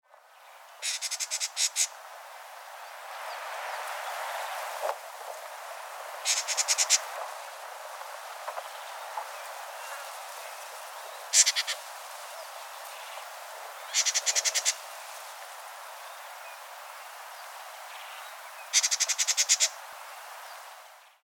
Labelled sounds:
African Grey Flycatcher (Melaenornis microrhynchus)
- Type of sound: call
- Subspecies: microrhynchus
- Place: Icross-Elangata Wuas Rd., Kajiado County, Kenya
- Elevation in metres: 1500
- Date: 2016-11-04 13:30